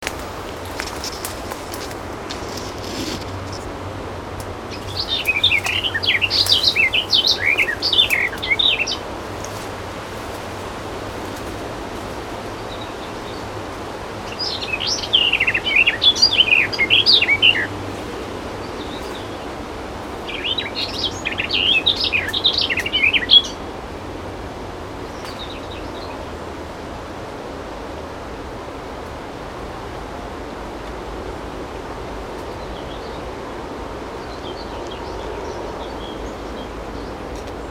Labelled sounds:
Garden Warbler (Sylvia borin)
- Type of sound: song
- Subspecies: woodwardi
- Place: Cheboksary, gorod Cheboksary, Chuvashia, Russian Federation
- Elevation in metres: 170
- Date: 2015-06-15 09:00